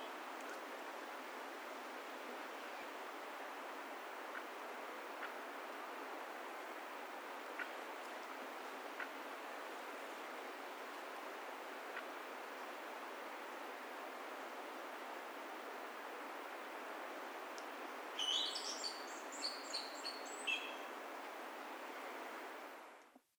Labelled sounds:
Giant Cowbird (Molothrus oryzivorus)